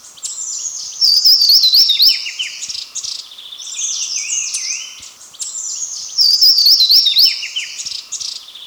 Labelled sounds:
Rufous-winged Fulvetta (Schoeniparus castaneceps)
- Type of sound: call, song
- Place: Doi Inthanon National Park (near Tambon Tha Pha), Amphoe Mae Chaem, Chang Wat Chiang Mai, Thailand
- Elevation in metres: 1700
- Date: 1986-01-28 09:10
- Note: A few birds against trunks of trees in middle storey of forest